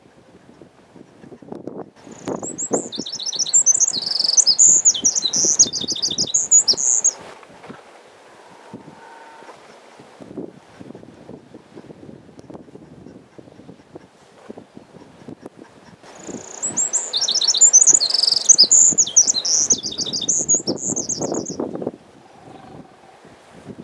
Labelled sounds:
Pacific Wren (Troglodytes pacificus)
- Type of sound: song
- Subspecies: alascensis
- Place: Reef Point, St. Paul, Aleutians West, Alaska, United States
- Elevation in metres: 10
- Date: 2012-06-09 08:06